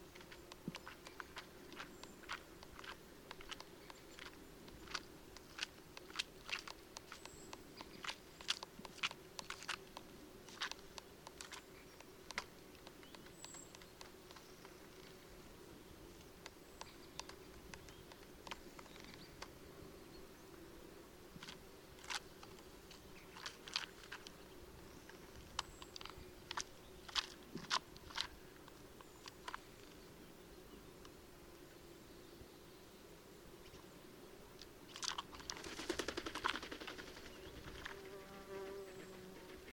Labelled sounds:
Black Woodpecker (Dryocopus martius)